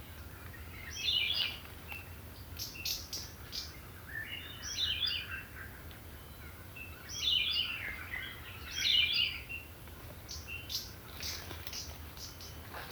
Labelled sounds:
White-tailed Ant Thrush (Neocossyphus poensis)